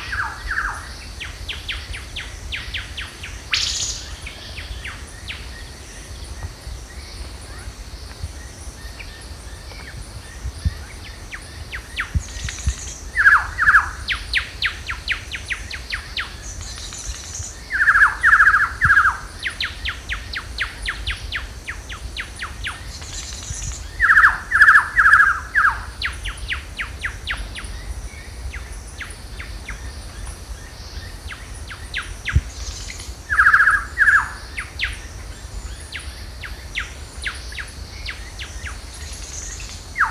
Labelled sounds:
Oriole Whistler (Pachycephala orioloides)
- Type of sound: song